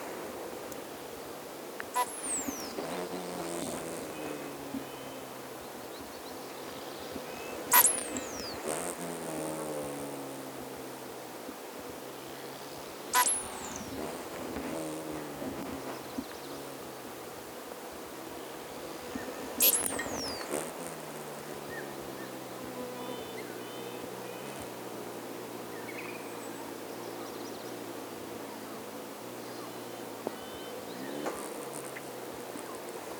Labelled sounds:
Calliope Hummingbird (Selasphorus calliope)
- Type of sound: display dive
- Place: Bethell Ridge Road, Yakima County, Washington, United States
- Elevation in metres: 1400
- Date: 2019-05-09 08:00
- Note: Near bush next to road in on steeper slope in Ponderosa Pine forest